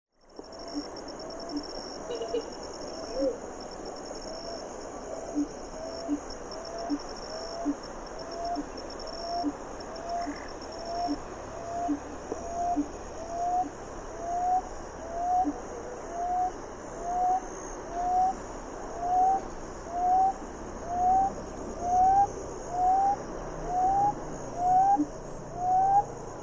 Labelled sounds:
Red-chested Flufftail (Sarothrura rufa)
- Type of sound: song
- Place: Buhoma, Bwindi Impenetrable Forest, Uganda
- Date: 2022-06-27 17:00